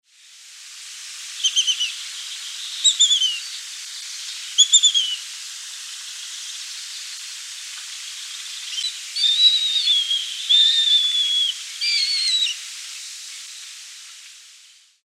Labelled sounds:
Plumbeous Kite (Ictinia plumbea)
- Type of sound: call
- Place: Acambuco, Tartagal, Salta, Argentina
- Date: 2005-08-10